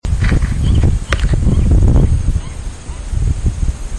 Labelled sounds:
Spotted Rail (Pardirallus maculatus)
- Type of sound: song
- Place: Banhado do Maçarico region, Rio Grande, Rio Grande do Sul, Brazil
- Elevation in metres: 2
- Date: 2011-12-13 13:00
- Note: After playback; in Cyperus giganteus - bullrush marsh; bird observed